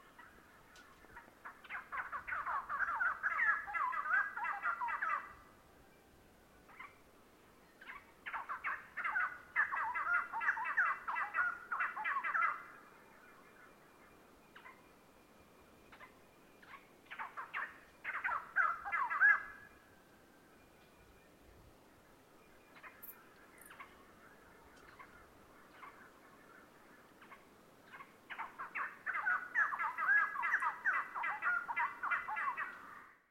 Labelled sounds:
Red-tailed Leaflove (Phyllastrephus scandens)
- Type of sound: song
- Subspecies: scandens
- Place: Forêt classée du Mont Tonkoui, Man, Montagnes District, Ivory Coast
- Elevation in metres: 1100
- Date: 2022-01-24 06:00